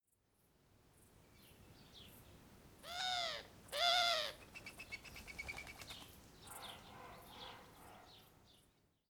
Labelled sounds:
Eurasian Collared Dove (Streptopelia decaocto)
- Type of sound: flight call
- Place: Gmina Krzemieniewo (near Bojanice), leszczyński, wielkopolskie, Poland
- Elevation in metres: 100
- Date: 2021-08-07 06:21
- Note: Countryside. ZOOM H5